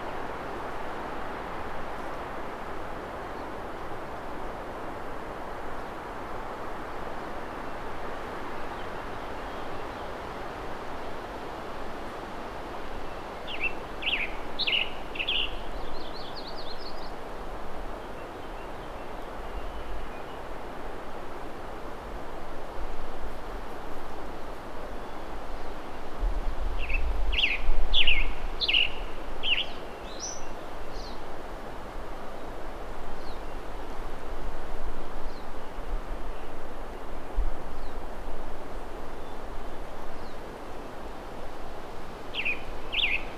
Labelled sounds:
Western Tanager (Piranga ludoviciana)
- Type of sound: song